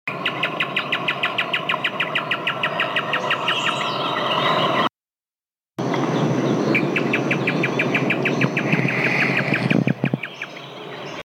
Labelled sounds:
Maranon Crescentchest (Melanopareia maranonica)
- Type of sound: call
- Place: north of Jaén, Cajamarca, Peru
- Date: 1998-08-24